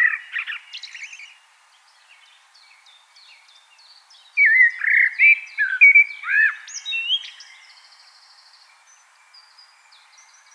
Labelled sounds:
Common Blackbird (Turdus merula)
- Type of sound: song